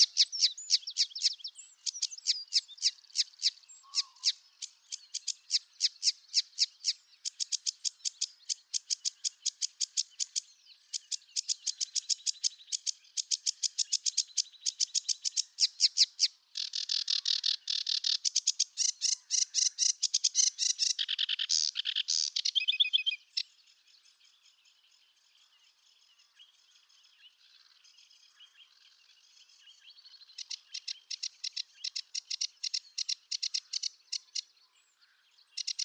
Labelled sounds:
Sedge Warbler (Acrocephalus schoenobaenus)
- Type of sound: song